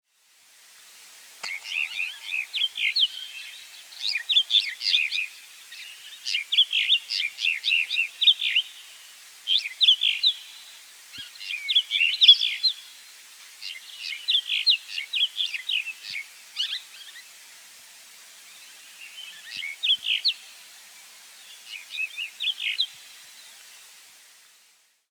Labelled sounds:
Mountain Wheatear (Myrmecocichla monticola)
- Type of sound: song
- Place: Clanwilliam, Cederberg, Western Cape, South Africa
- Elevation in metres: 800
- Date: 2017-07-01 06:00
- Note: A male singing from prominent vantage points in a rocky kloof (gorge), just after sunrise